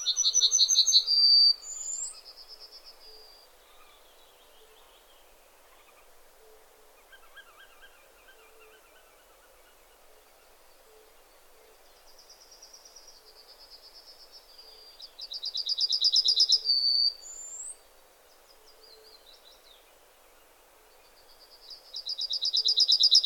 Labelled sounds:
Yellowhammer (Emberiza citrinella)
- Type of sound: song